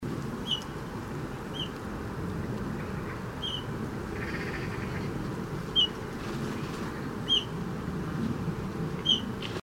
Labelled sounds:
Eurasian Bullfinch (Pyrrhula pyrrhula)
- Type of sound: call
- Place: Chesterfield District (near Chesterfield), Derbyshire, England, United Kingdom
- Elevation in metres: 80
- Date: 2015-08-11 10:00